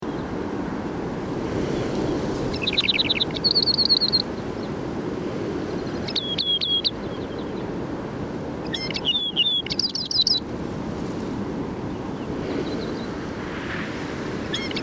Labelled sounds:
Grass Wren (Cistothorus platensis)
- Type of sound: song
- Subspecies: falklandicus
- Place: Sealion island, Falkland Islands, United Kingdom
- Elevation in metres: -10
- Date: 2013-11-27 10:30